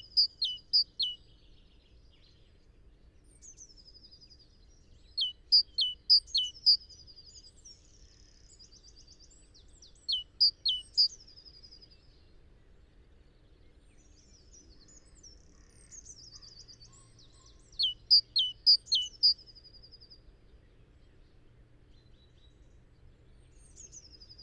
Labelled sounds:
Great Tit (Parus major)
- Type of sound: song